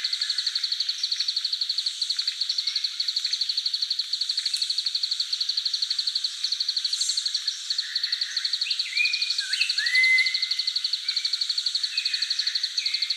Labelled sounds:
Tanzanian Illadopsis (Illadopsis distans)